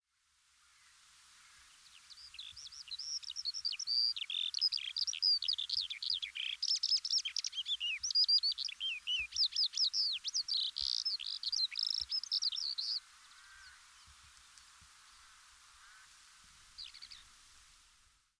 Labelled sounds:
Eurasian Skylark (Alauda arvensis)
- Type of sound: song
- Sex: male
- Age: adult
- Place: Les Pâtures, Arrondissement d'Orléans (near Chécy), Loiret, Centre-Val de Loire, France
- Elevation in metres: 100
- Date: 2024-03-05 13:00